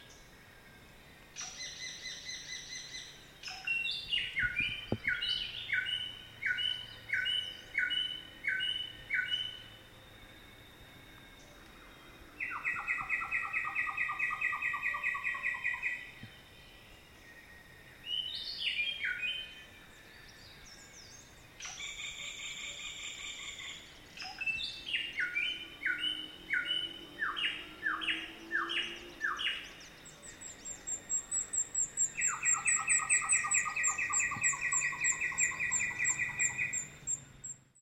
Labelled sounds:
Bare-throated Whistler (Pachycephala nudigula)
- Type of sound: song